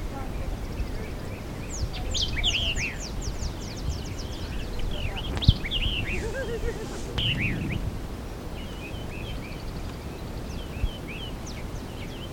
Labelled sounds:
White-eyed Vireo (Vireo griseus)
- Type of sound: song